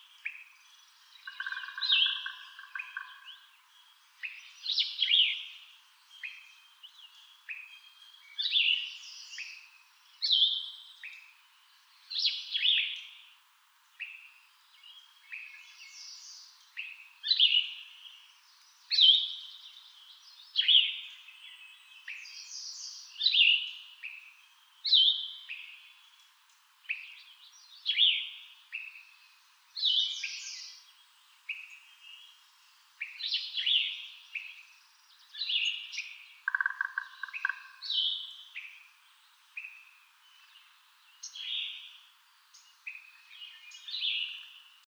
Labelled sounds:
Cassin's Vireo (Vireo cassinii)
- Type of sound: song